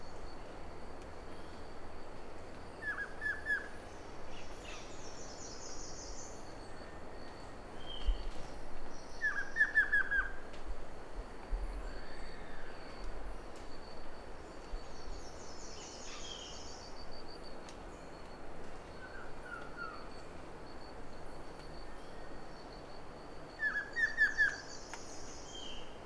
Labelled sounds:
Masked Trogon (Trogon personatus)
- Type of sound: song
- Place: Yellow House trail, Mindo, Pichincha, Ecuador
- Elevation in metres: 1300
- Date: 2011-04-26 07:50
- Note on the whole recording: Bird flew up to branch ~7-8m from position